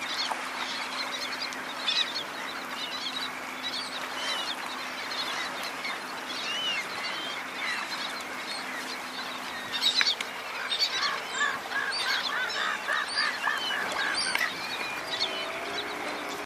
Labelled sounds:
Slender-billed Gull (Chroicocephalus genei)
- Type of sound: call